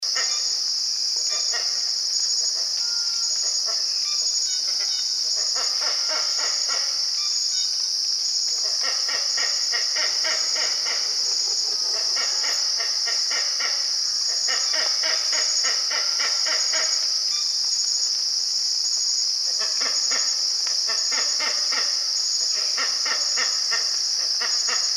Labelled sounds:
Blyth's Hornbill (Rhyticeros plicatus)
- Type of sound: call
- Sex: male
- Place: Saporkren, Waigeo Selatan, Kabupaten Raja Ampat, Papua Barat, Indonesia
- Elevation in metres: 200
- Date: 2016-09-29 08:00